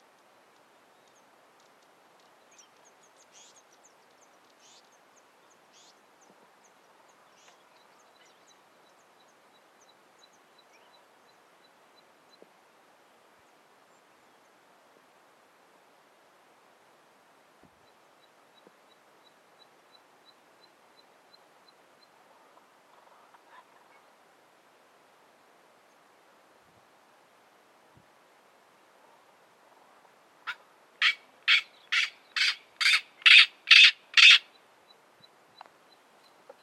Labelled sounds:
Southern Black Korhaan (Afrotis afra)
- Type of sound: call